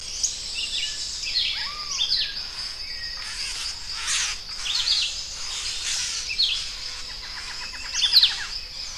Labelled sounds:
Barred Antshrike (Thamnophilus doliatus)
- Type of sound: call
- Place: Casa Maria, Carabobo, Venezuela
- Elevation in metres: 700
- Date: 2003-07-22 07:00
- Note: ID certainty 100%. (Archiv. tape 171 side A track 20 seq. A)